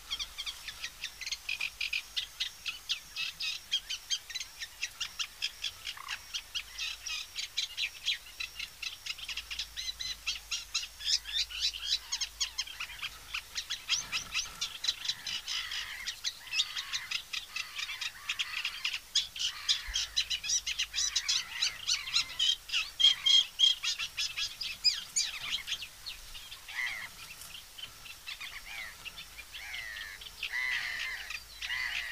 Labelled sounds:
African Reed Warbler (Acrocephalus baeticatus)
- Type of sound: song